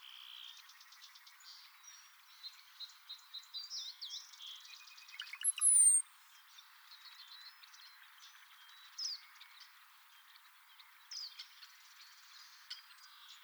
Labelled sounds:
Brown-headed Cowbird (Molothrus ater)
- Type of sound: call